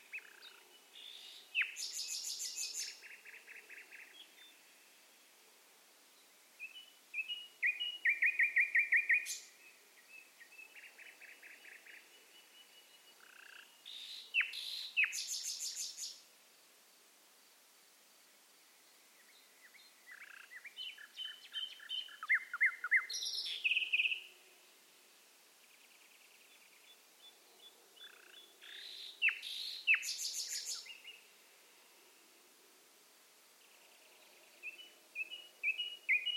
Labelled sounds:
Common Nightingale (Luscinia megarhynchos)
- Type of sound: song